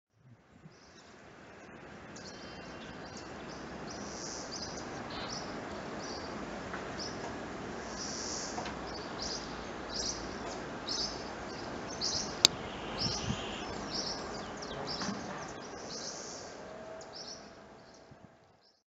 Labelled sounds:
Spectacled Parrotlet (Forpus conspicillatus)
- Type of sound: call
- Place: Humedal Capellanía, Bogotá, Colombia
- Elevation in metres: 2500
- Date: 2016-02-29 10:00